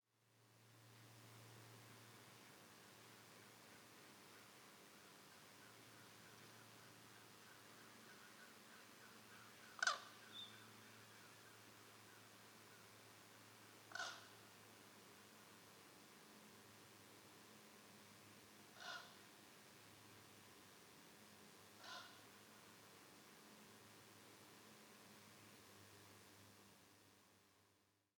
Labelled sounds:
Common Crane (Grus grus)
- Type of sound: nocturnal flight call
- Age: adult, juvenile
- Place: El Baix Camp (near Riudecols), Tarragona, Catalunya, Spain
- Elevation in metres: 320
- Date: 2021-12-01 03:00
- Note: Wing beats